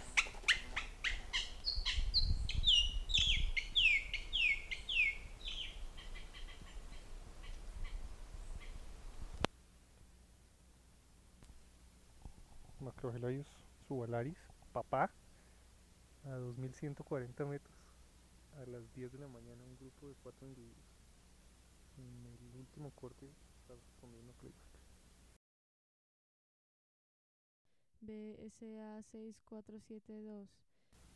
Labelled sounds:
Colombian Mountain Grackle (Macroagelaius subalaris)